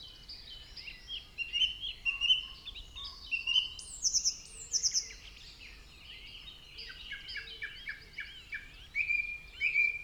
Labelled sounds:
Song Thrush (Turdus philomelos)
- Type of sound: song